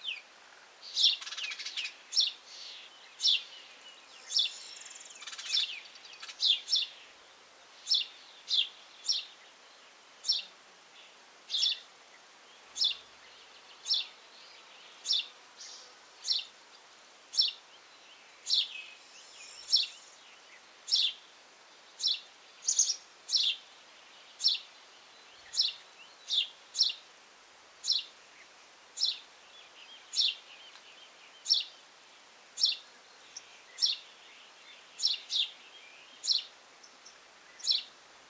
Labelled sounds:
House Sparrow (Passer domesticus)
- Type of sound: call